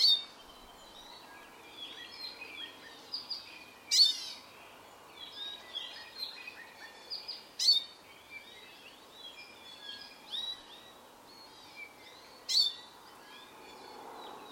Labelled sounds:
Hawaii Creeper (Loxops mana)
- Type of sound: call